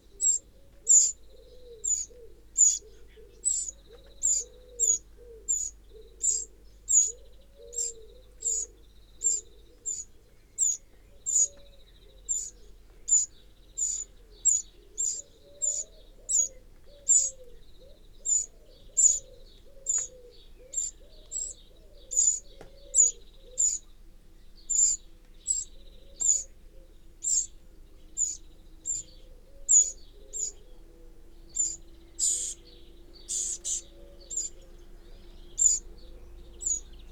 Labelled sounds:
Eurasian Wren (Troglodytes troglodytes)